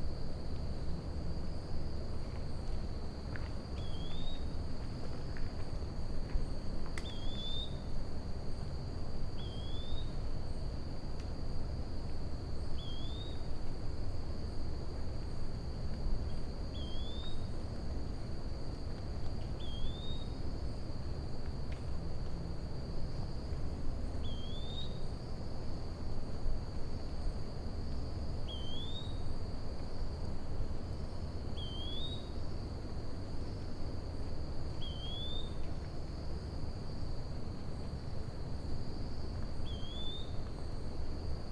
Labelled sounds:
Eastern Wood Pewee (Contopus virens)
- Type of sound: song